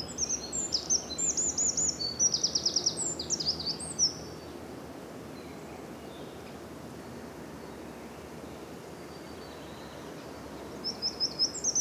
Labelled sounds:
Eurasian Wren (Troglodytes troglodytes)
- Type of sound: song